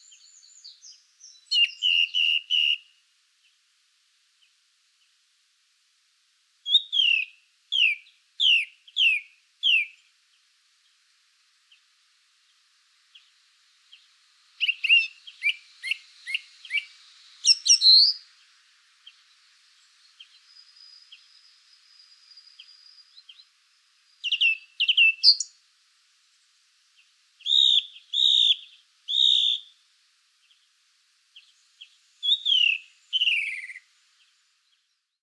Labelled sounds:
Song Thrush (Turdus philomelos)
- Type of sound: song